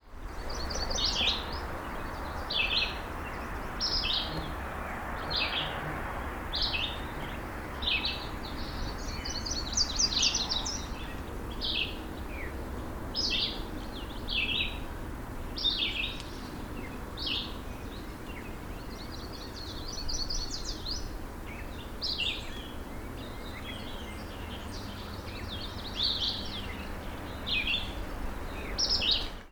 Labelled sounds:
Philadelphia Vireo (Vireo philadelphicus)
- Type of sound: song
- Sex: male
- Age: adult
- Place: Foothills Land Conservancy, Franklin Cty, Maine, United States
- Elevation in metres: 180
- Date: 2017-06-09 7:07